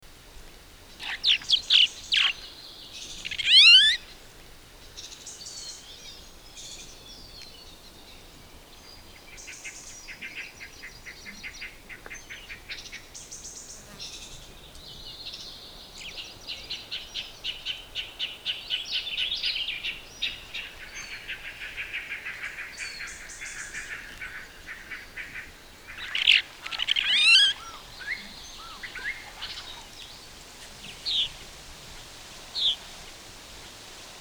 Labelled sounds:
Sinaloa Martin (Progne sinaloae)
- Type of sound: call, song
- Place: Durango Highway KM 211, Sinaloa, Mexico
- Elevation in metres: 2000
- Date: 2015-06-02 11:30
- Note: natural vocalization; two songs and a couple of calls from a single male bird flying around a nesting cliff. Note the nasal rising note that seems to be a distinctive element of some songs from this species